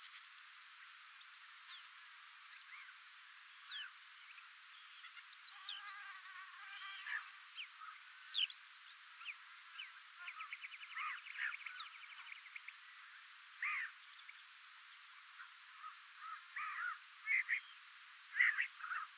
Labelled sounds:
Common Quail (Coturnix coturnix)